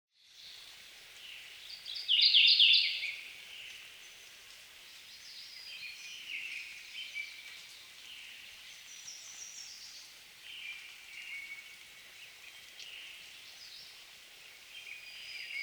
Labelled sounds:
Mourning Warbler (Geothlypis philadelphia)
- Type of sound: song
- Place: Hedbom Logging Rd (near Floodwood), Aitkin County, Minnesota, United States
- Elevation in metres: 380
- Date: 2011-05-28 06:14
- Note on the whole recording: water from overnight rain falling from trees